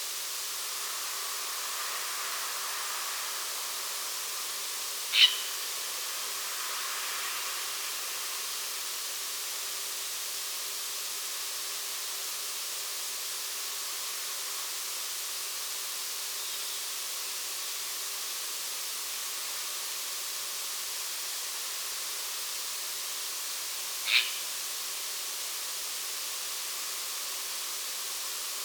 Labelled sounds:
Purple Heron (Ardea purpurea)
- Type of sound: nocturnal flight call
- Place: Premià de Mar, Spain
- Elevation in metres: 0
- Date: 2021-04-06 04:00